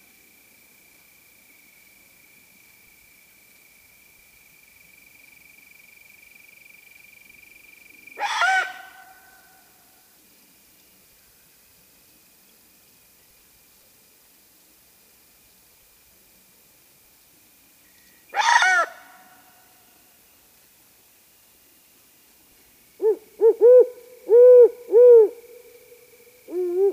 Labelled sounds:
Great Horned Owl (Bubo virginianus)